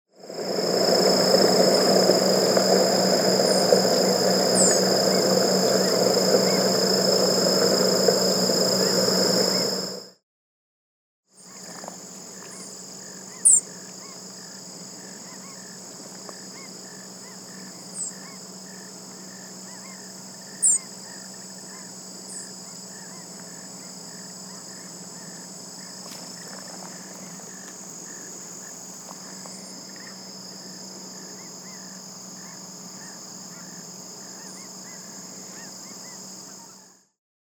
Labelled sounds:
LeConte's Sparrow (Ammospiza leconteii)
- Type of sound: call
- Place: 13 (near Welsh), Jefferson Davis Parish, Louisiana, United States
- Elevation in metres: 0
- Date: 2017-11-29 17:30